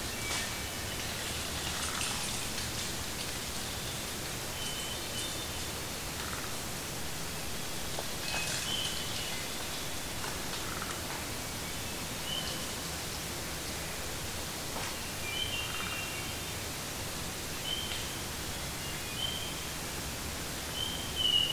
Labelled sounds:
Hermit Thrush (Catharus guttatus)